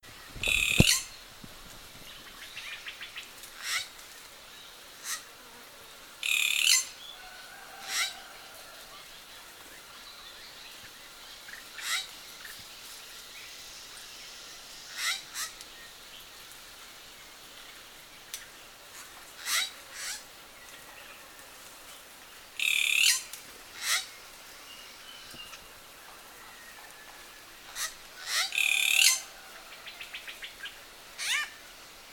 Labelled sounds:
Racket-tailed Treepie (Crypsirina temia)
- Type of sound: call
- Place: eBird hotspot: Baan Song Nok, Kaeng Krachan, Thailand
- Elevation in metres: 150
- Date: 2020-06-13 14:00
- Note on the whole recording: Recorded with my ZOOM H5 Handy Recorder. High Pass Filter applied with Audacity 3 birds making a lot of noise at the water well